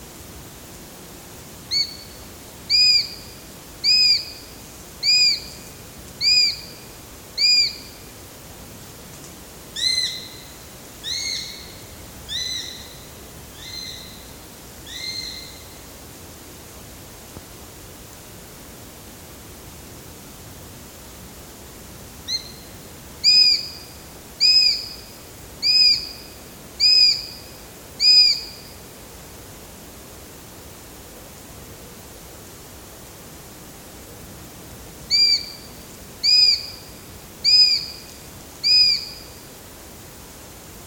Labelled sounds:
Eurasian Sparrowhawk (Accipiter nisus)